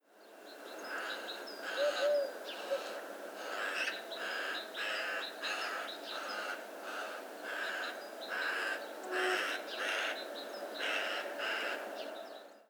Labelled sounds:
Eurasian Magpie (Pica pica)
- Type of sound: call
- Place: Tychy Hetmańska (near Tychy), Tychy, śląskie, Poland
- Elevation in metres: 260
- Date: 2020-02-09 07:36